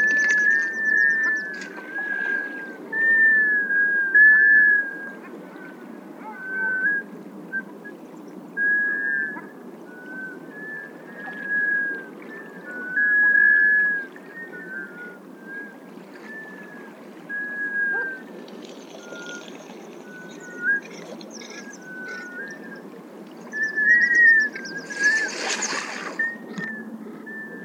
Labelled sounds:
Black Scoter (Melanitta americana)